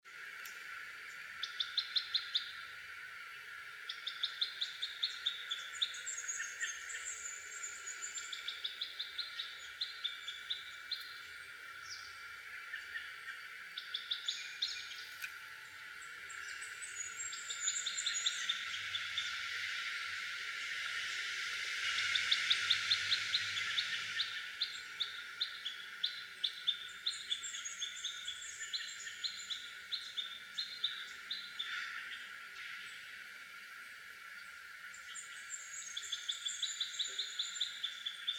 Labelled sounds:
White-throated Tyrannulet (Mecocerculus leucophrys)
- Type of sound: song
- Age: adult
- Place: Bogotá, Centro, Parque de la Independencia, Colombia
- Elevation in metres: 2622
- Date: 2020-05-10 05:56
- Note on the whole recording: Decreased noise